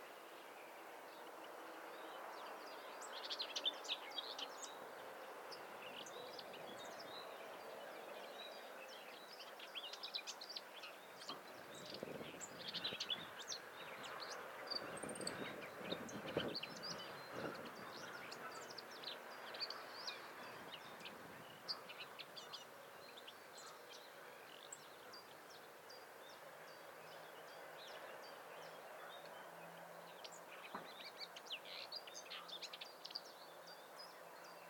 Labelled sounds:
Common Whitethroat (Curruca communis)
- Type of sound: song